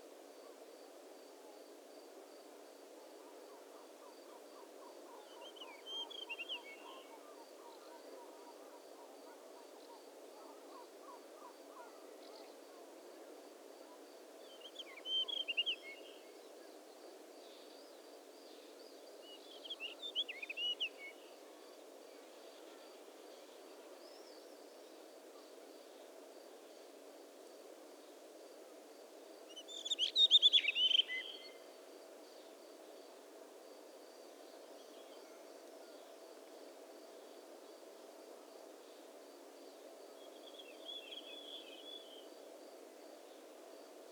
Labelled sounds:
Blue Rock Thrush (Monticola solitarius)